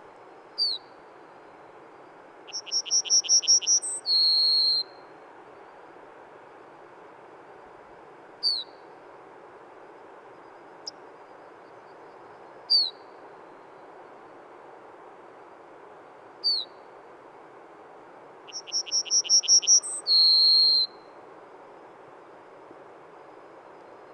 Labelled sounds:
Pine Bunting (Emberiza leucocephalos)
- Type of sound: song